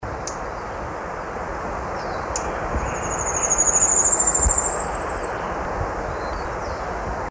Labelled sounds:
Brown-capped Whitestart (Myioborus brunniceps)
- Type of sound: song
- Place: Chuquisaca: Cerro Palmarcito, Bolivia
- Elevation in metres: 2450
- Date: 1995-03-14
- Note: Deciduous scrub and small groves. Ref.: NK CVIB 537